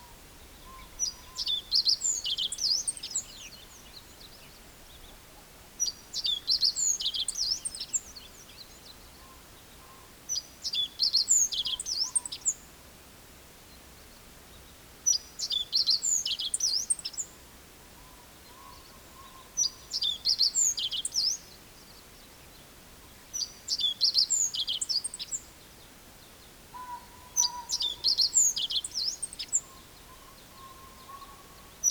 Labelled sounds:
Meadow Bunting (Emberiza cioides)